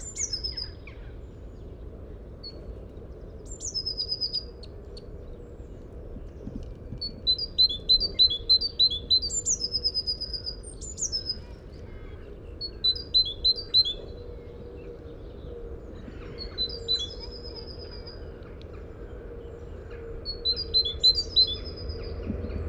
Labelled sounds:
Great Tit (Parus major)
- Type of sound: song